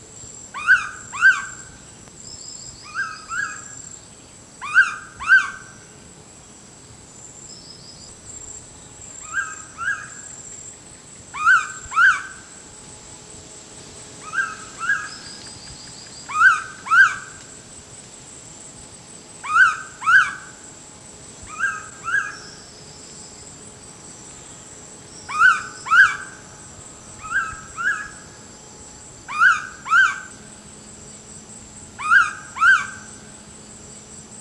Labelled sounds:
Mangrove Pitta (Pitta megarhyncha)
- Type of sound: song